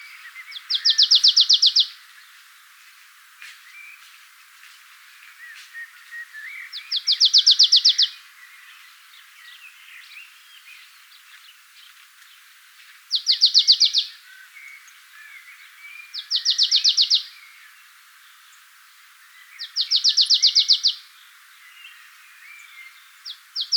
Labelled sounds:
Marsh Tit (Poecile palustris)
- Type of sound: song
- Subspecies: palustris
- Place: Oberallgäu (near Oberstdorf), Schwaben, Bayern, Germany
- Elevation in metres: 800
- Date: 2016-05-17 14:30